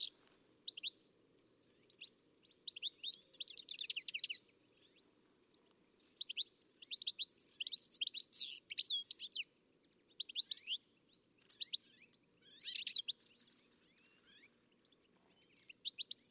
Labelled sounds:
European Goldfinch (Carduelis carduelis)
- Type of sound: song